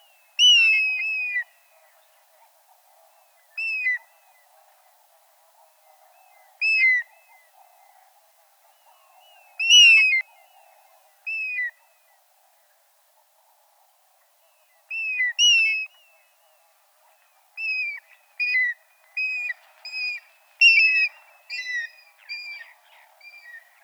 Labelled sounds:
African Grey Hornbill (Lophoceros nasutus)
- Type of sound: alarm call